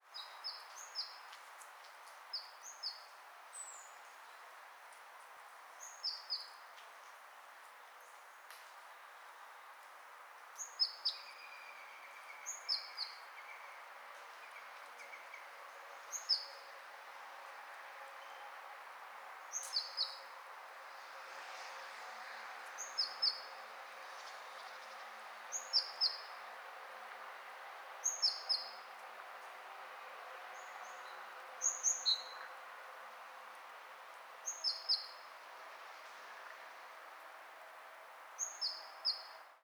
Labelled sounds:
Eurasian Blue Tit (Cyanistes caeruleus)
- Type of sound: call, subsong
- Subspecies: satunini
- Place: Ponichala Reserve, Georgia
- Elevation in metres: 360
- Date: 2019-09-29 09:00